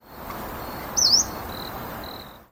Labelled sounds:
Yellow-browed Warbler (Phylloscopus inornatus)
- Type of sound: call
- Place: Gung Dong, Daejeon, South Korea
- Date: 2011-10-11 07:25